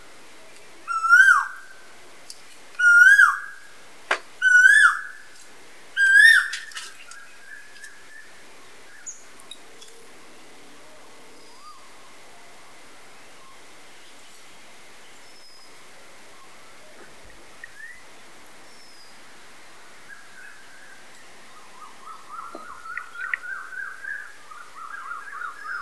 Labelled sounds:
Asian Koel (Eudynamys scolopaceus)
- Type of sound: song
- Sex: male
- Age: adult
- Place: English Garden (near Bangkok), Prawet, Krung Thep Maha Nakhon, Thailand
- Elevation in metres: 0
- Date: 2024-01-12 11:00